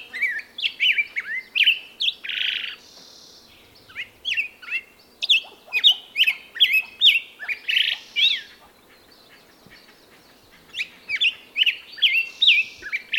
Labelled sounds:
Black-headed Grosbeak (Pheucticus melanocephalus)
- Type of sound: song